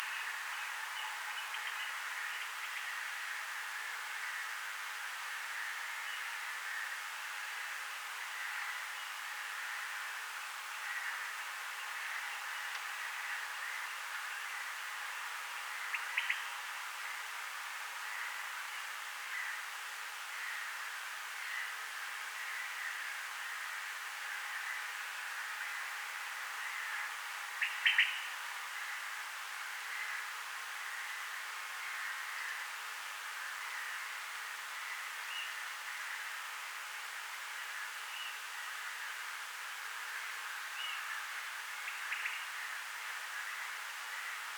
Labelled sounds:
Common Quail (Coturnix coturnix)
- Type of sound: nocturnal flight call
- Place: Skanörs södra stadspark, Vellinge Municipality, Skåne län, Sweden
- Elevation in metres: 0
- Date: 2022-06-30 01:46